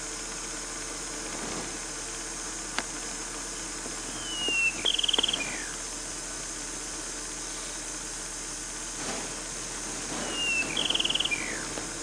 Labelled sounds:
African Rock Pipit (Anthus crenatus)
- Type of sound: song